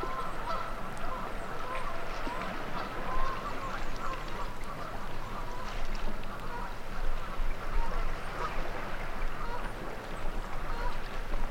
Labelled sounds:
Surfbird (Calidris virgata)
- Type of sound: call